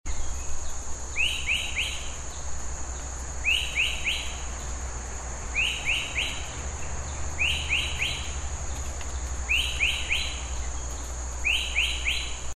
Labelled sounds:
Dusky Long-tailed Cuckoo (Cercococcyx mechowi)
- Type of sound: call
- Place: Mabira forest, Mukono, Central Region, Uganda
- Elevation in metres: 1300
- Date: 2014-04-04 12:00